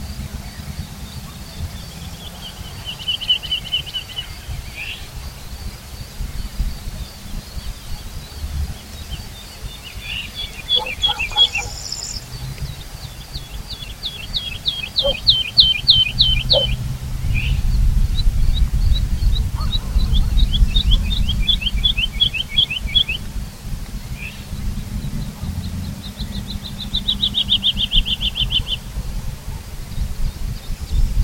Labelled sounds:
Woodlark (Lullula arborea)
- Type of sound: song